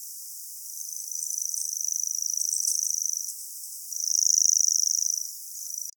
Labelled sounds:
Common Grasshopper Warbler (Locustella naevia)
- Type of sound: song
- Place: Gmina Trzcianne (near Szorce), moniecki, podlaskie, Poland
- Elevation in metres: 100
- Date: 2019-06-04 08:00